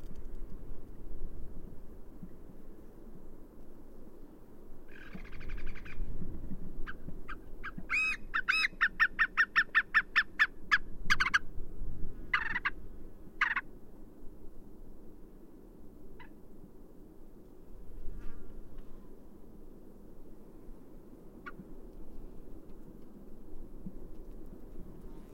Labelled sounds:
White-tailed Ptarmigan (Lagopus leucura)